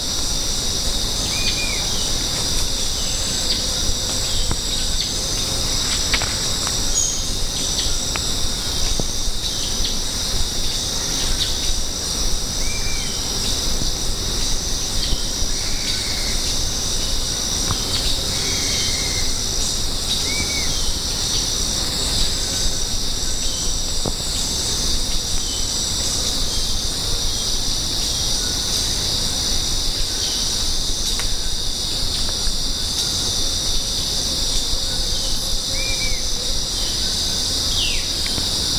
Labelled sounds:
Yellow-crowned Tyrannulet (Tyrannulus elatus)
- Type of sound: song
- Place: Serra do Navio, Serra do Navio, Amapá, Brazil
- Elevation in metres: 150
- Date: 2014-12-28 09:45